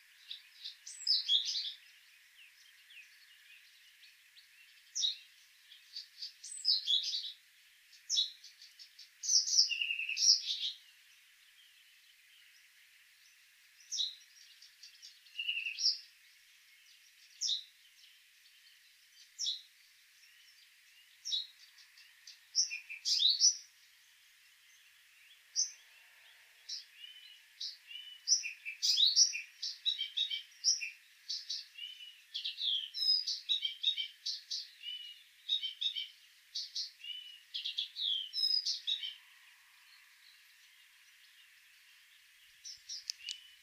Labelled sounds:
Blyth's Reed Warbler (Acrocephalus dumetorum)
- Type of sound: song